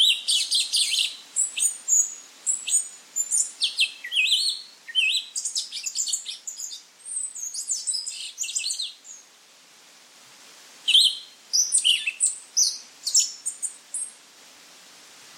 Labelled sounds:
Yellow-legged Thrush (Turdus flavipes)
- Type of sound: song